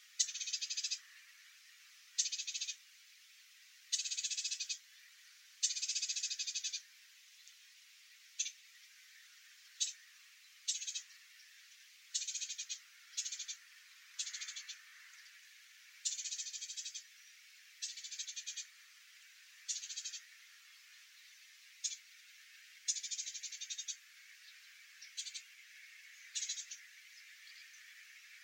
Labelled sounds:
Lesser Whitethroat (Curruca curruca)
- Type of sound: call